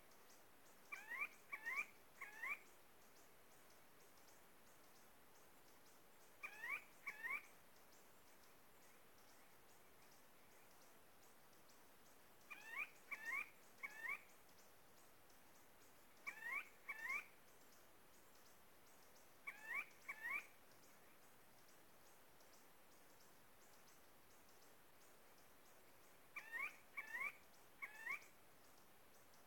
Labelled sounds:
Ruddy Foliage-gleaner (Clibanornis rubiginosus)
- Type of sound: call